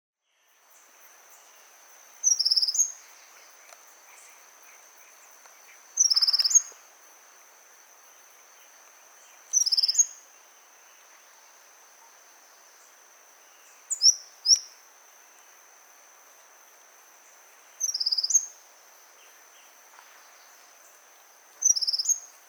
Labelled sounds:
White-winged Tanager (Piranga leucoptera)
- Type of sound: song
- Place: Miguelito Pipeline Rd., Cochabamba dept., Bolivia
- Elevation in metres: 1700
- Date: 2016-09-12 09:00
- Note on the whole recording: Response to playback from a male perched about 8m up in edge of humid lower subtropical forest